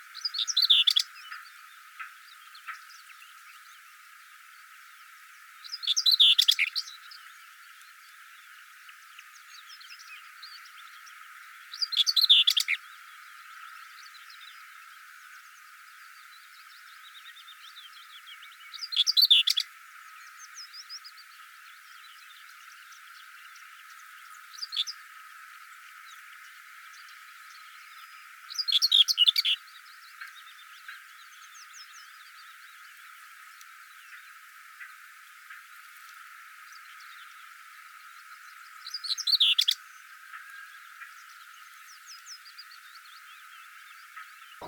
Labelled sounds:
Common Whitethroat (Curruca communis)
- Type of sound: song